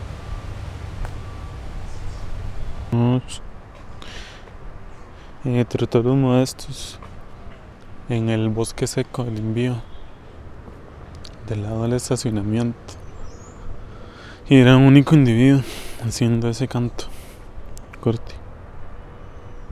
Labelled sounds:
Cabanis's Wren (Cantorchilus modestus)
- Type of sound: call